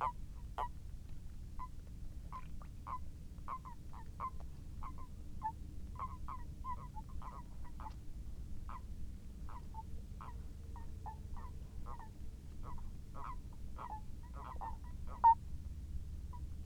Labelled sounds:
Common Toad (Bufo bufo)
- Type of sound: advertisement call